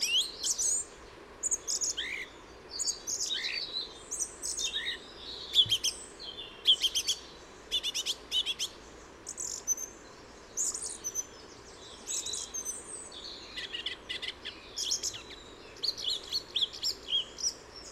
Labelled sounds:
Song Thrush (Turdus philomelos)
- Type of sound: Song at dusk